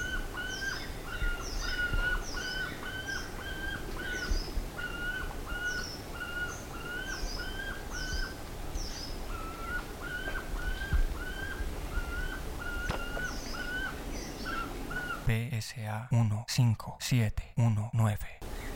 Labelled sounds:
Andean Guan (Penelope montagnii)
- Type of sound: call